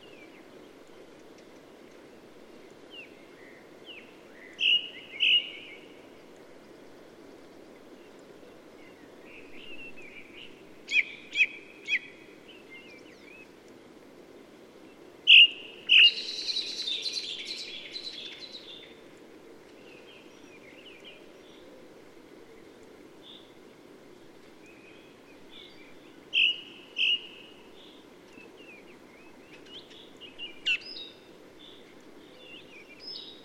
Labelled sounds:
Ring Ouzel (Turdus torquatus)
- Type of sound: song